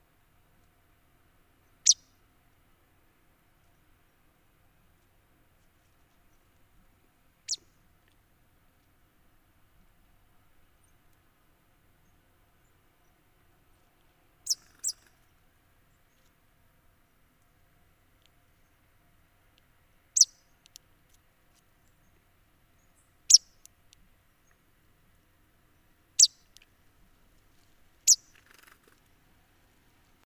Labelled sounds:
Volcano Junco (Junco vulcani)
- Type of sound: call